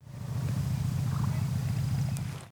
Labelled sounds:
Black-bellied Sandgrouse (Pterocles orientalis)
- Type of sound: flight call
- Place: Göksu deltası, Turkey
- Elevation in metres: 0
- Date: 2020-12-20 16:25
- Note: High-pass filtered (250Hz, 6dB). d-100 + em172 clippy